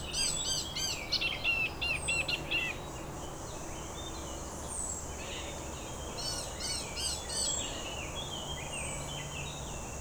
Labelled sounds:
Eurasian Blackcap (Sylvia atricapilla)